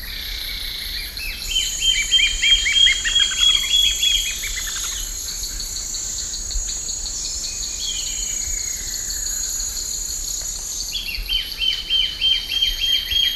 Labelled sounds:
Rufous-breasted Leaftosser (Sclerurus scansor)
- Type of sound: song
- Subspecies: cearensis
- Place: Serra de Baturite, Ceara, Brazil
- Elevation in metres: 550
- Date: 1998-03-17 05:48